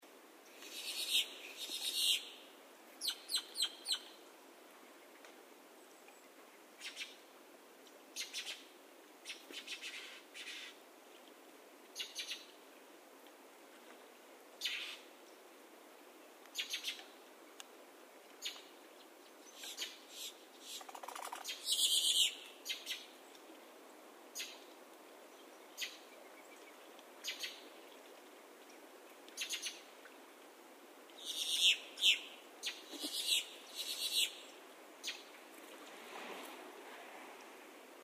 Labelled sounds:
Boat-tailed Grackle (Quiscalus major)
- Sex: male
- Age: adult
- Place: St. Marks NWR, Wakulla County, Florida, United States
- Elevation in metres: 0
- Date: 2017-12-30 11:50
- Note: Older recording uploaded for the record